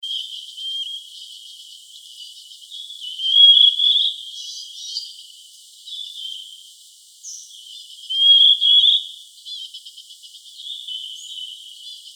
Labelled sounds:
Grey Tit-Flycatcher (Myioparus plumbeus)
- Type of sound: song
- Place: Hoedspruit, South Africa
- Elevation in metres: 550
- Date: 2018-12-14 06:30
- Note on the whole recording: This was part of a continuous 6 song by the bird calling as it moved through the woodland